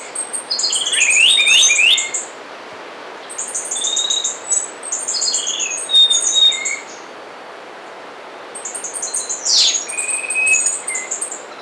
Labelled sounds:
White-striped Warbler (Myiothlypis leucophrys)
- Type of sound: song